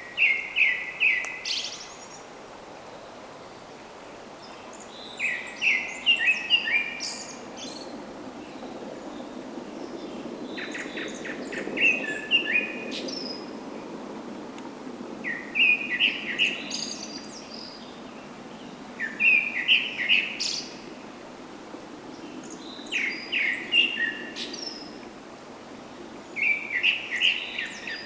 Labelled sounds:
Grey-backed Thrush (Turdus hortulorum)